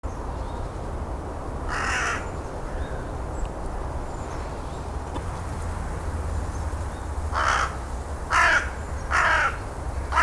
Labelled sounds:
Hooded Crow (Corvus cornix)
- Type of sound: call
- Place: Cheboksary, gorod Cheboksary, Республика Чувашская - Чувашия, Russian Federation
- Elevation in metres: 190
- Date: 2014-03-18 12:30